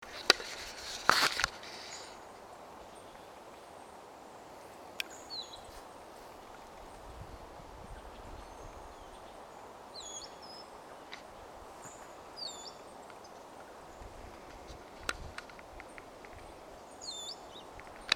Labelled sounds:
Spot-crowned Woodcreeper (Lepidocolaptes affinis)
- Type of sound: call
- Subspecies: affinis
- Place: Carretera al Nor-oeste de Rancho Ebenezer, Departamento de Francisco Morazán, Honduras
- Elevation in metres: 1700
- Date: 2017-07-29 10:30